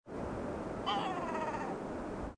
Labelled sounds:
Yellow-legged Gull (Larus michahellis)
- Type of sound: song
- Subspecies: atlantis
- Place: Montaña Clara, Lanzarote, Las Palmas, Canary Islands, Spain
- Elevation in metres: 200
- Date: 2020-01-31 05:00